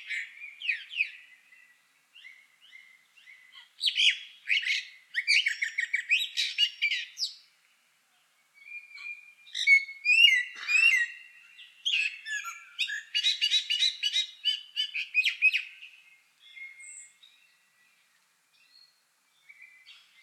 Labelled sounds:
Chinese Blackbird (Turdus mandarinus)